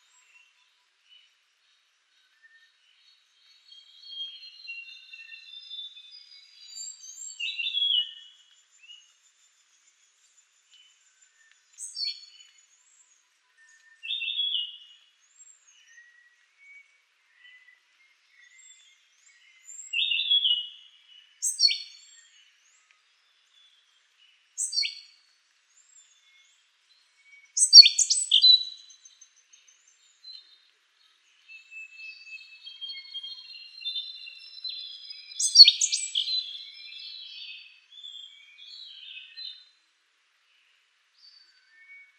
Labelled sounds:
Orange-billed Nightingale-Thrush (Catharus aurantiirostris)
- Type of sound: song